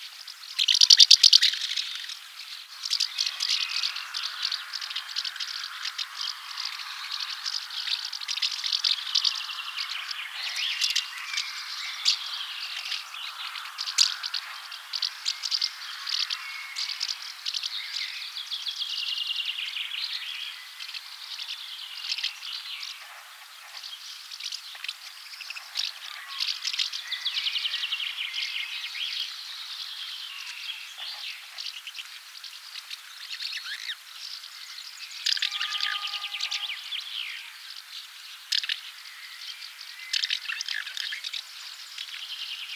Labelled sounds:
Common House Martin (Delichon urbicum)
- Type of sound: flight call
- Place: Zommange, Moselle, Grand Est, France
- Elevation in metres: 220
- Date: 2017-06-04 18:00